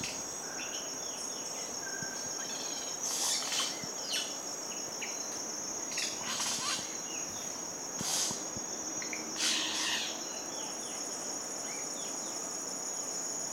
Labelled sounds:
Yellow-rumped Cacique (Cacicus cela)